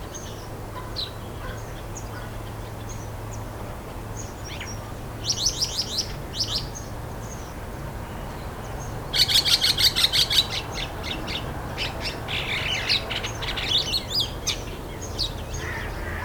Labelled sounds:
Daurian Starling (Agropsar sturninus)